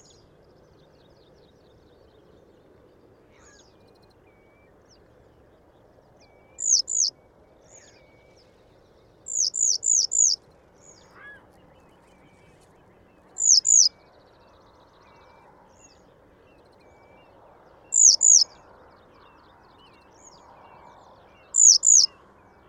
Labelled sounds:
Western Yellow Wagtail (Motacilla flava)
- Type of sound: song